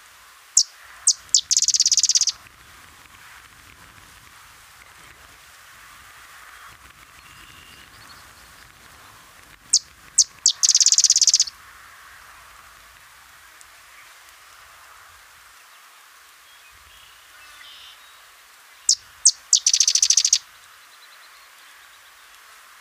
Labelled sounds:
Sedge Wren (Cistothorus stellaris)
- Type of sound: song